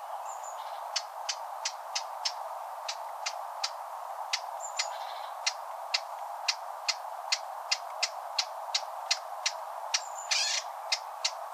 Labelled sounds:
Eurasian Blackcap (Sylvia atricapilla)